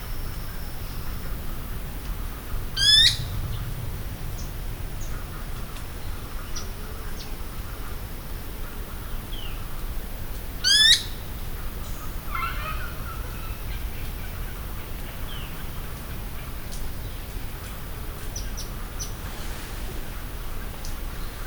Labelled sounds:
Brownish Twistwing (Cnipodectes subbrunneus)
- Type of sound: song